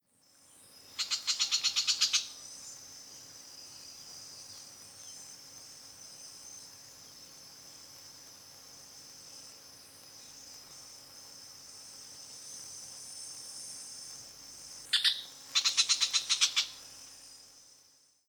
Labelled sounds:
Brown Shrike (Lanius cristatus)
- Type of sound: alarm call
- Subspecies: lucionensis
- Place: Mount Apo National Park, Mindanao, Philippines
- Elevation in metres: 915
- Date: 1985-03-26 08:30